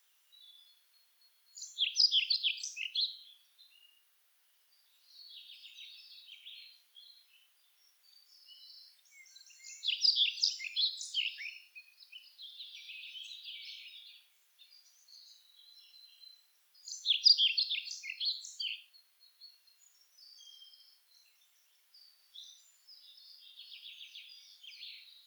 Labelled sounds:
European Pied Flycatcher (Ficedula hypoleuca)
- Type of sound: song
- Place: Vierhouterbosch, Netherlands
- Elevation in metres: 60
- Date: 2020-05-12 10:51
- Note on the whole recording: at least 3 males singing. perfect habitat